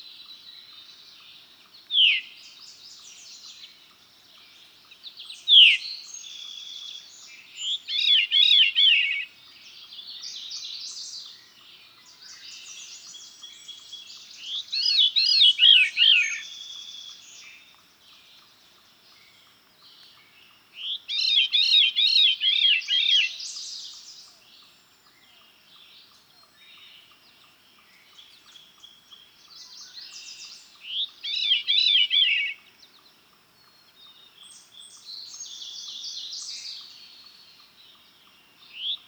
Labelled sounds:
Veery (Catharus fuscescens)
- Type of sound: song